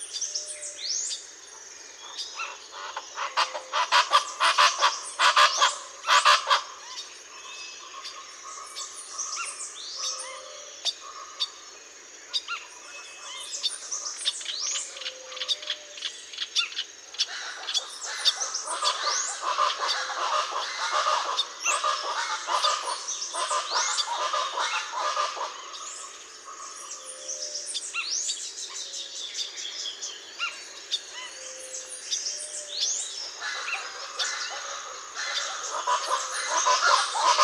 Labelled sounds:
Little Chachalaca (Ortalis motmot)
- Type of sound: song